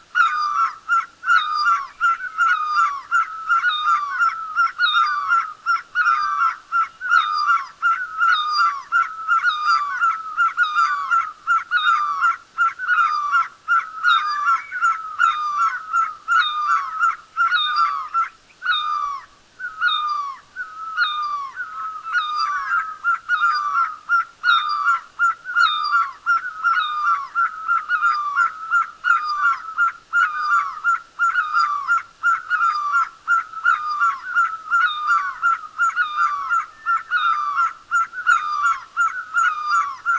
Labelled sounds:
Great Barbet (Psilopogon virens)
- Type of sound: song